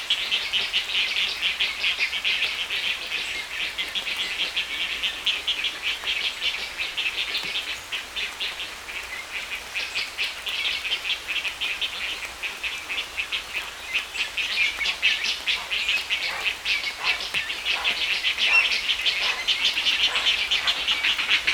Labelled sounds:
Grey Heron (Ardea cinerea)